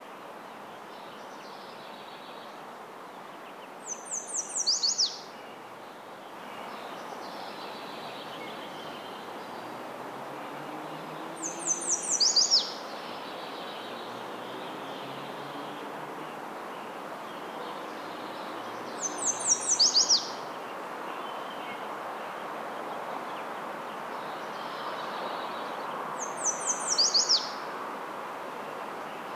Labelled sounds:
American Yellow Warbler (Setophaga aestiva)
- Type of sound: song
- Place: Arvada, Jefferson County, Colorado, United States
- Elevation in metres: 1700
- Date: 2014-05-31 06:30
- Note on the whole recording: Probably an American Yellow Warbler (Setophaga petechia) but it could be some other warbler species. Bird was singing from high in mature cottonwoods trees along a small stream in a suburban park. updated ID as American Yellow Warbler (Setophaga aestiva)